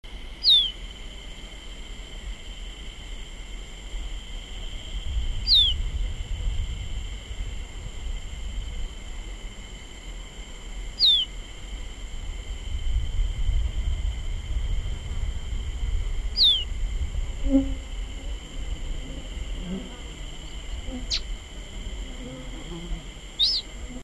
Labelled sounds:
Plumbeous Seedeater (Sporophila plumbea)
- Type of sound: call
- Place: Aguará Ñu, Canindeyú, Paraguay
- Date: 1997-12-16